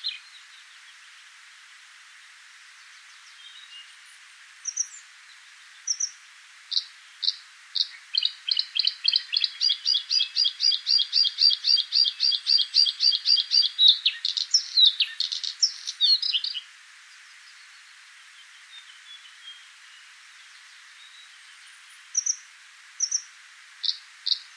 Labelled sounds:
Bluethroat (Luscinia svecica)
- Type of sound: song